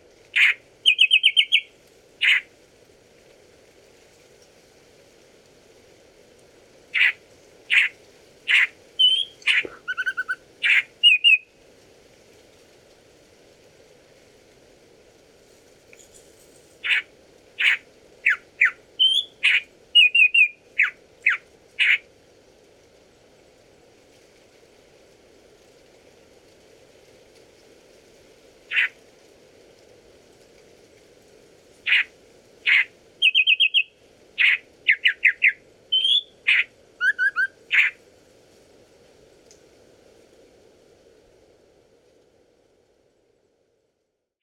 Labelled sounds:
Tuamotu Reed Warbler (Acrocephalus atyphus)
- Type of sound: song